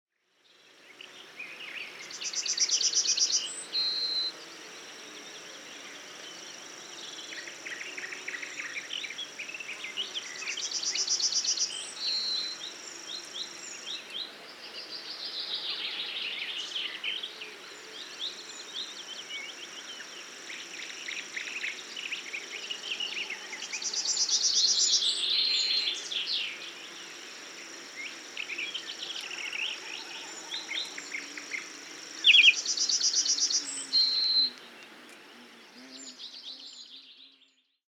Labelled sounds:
Yellowhammer (Emberiza citrinella)
- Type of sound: song
- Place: Sala Municipality, Västmanland County, Sweden
- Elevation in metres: 60
- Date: 2022-06-04 07:30